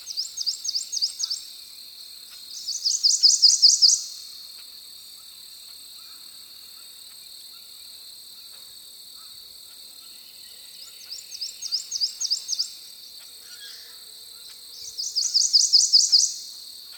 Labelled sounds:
Prothonotary Warbler (Protonotaria citrea)
- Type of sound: song